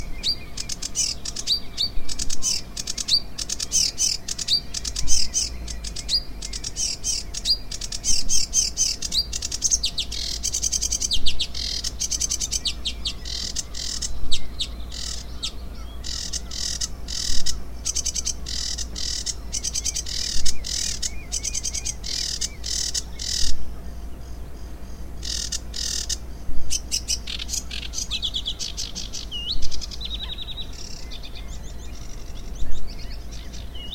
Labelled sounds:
Sedge Warbler (Acrocephalus schoenobaenus)
- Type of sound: song
- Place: Brensholmen, Norway
- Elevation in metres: 30
- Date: 2010-07-15 23:55
- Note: Midnight Sun!